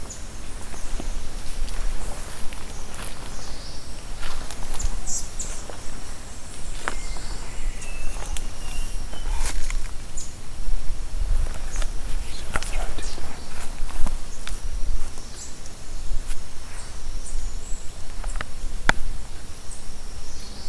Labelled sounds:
Emerald Tanager (Tangara florida)
- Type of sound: call
- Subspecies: florida
- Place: El Copal Reserve, Costa Rica
- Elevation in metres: 1000
- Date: 2020-03-11 11:30